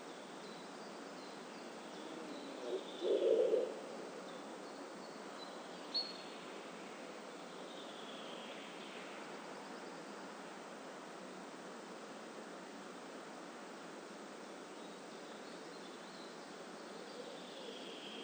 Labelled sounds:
Common Wood Pigeon (Columba palumbus)
- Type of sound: song